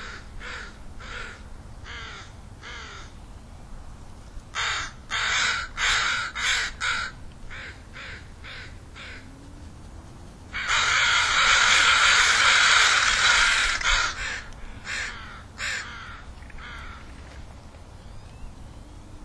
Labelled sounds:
American Crow (Corvus brachyrhynchos)
- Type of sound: call